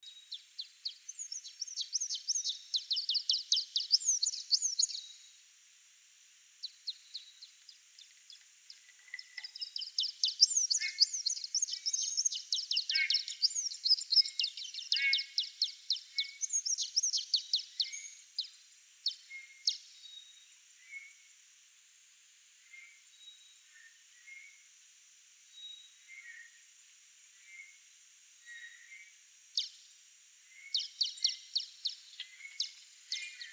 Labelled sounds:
Wine-throated Hummingbird (Selasphorus ellioti)
- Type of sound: song
- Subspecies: ellioti
- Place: Campamento El Triunfo, Chiapas, Mexico
- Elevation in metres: 1900
- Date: 2015-03-23 08:56